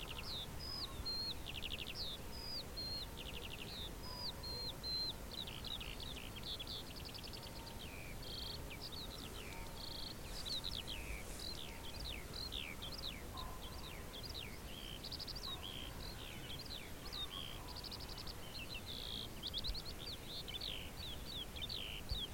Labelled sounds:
Eurasian Skylark (Alauda arvensis)
- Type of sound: song